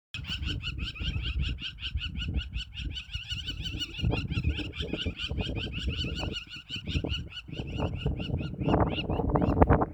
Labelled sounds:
Crowned Lapwing (Vanellus coronatus)
- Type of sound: mobbing call
- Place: kwakilusu, oloitoktok, Kenya
- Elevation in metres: 1400
- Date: 2017-08-11 09:09
- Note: two birds mobbing me when i walked towards their nest site